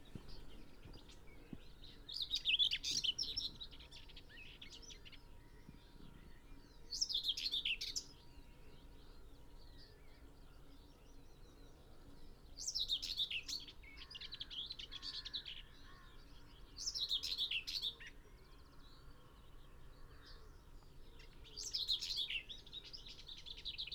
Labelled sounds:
Common Whitethroat (Curruca communis)
- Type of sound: song
- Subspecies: communis
- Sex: male
- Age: adult
- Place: Ryedale District, (near Helperthorpe), North Yorkshire, England, United Kingdom
- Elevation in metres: 90
- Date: 2020-04-28 06:29